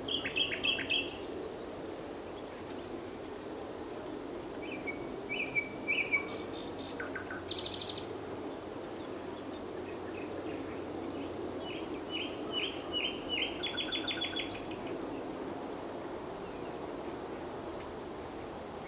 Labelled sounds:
Common Nightingale (Luscinia megarhynchos)
- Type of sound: song